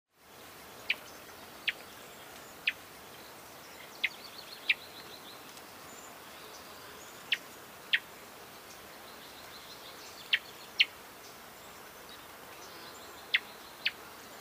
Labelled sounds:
Hermit Thrush (Catharus guttatus)
- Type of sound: call
- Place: Black Canyon Rd, near Ramona, San Diego Co, California, United States
- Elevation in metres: 750
- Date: 2012-03-16 12:50